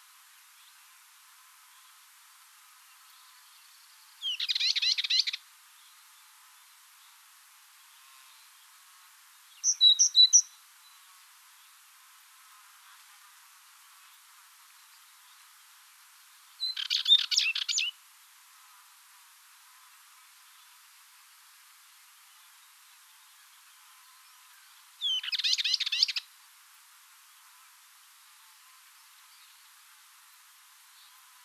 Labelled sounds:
Dartford Warbler (Curruca undata)
- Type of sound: song